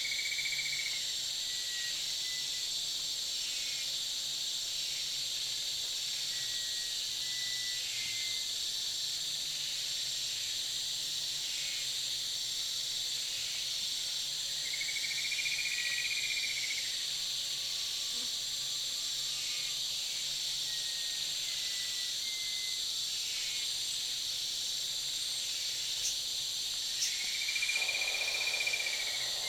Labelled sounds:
Bornean Wren-Babbler (Ptilocichla leucogrammica)
- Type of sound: song